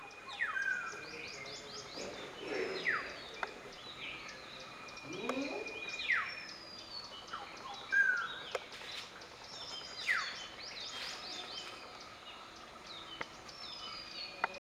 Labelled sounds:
Black-hooded Oriole (Oriolus xanthornus)
- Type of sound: call
- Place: MAMC, Durgapur, Bardhaman, West Bengal, India
- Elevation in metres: 110
- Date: 2015-02-10 08:00